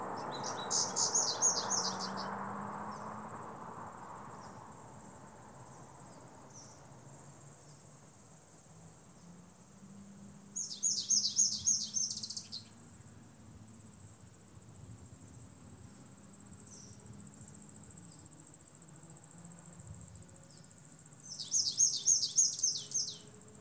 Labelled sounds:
American Goldfinch (Spinus tristis)
- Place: Milton, Regional Municipality of Halton, Ontario, Canada
- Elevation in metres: 240
- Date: 2021-08-10 13:00
- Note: Please help ID. Sounds very familiar but i cant tell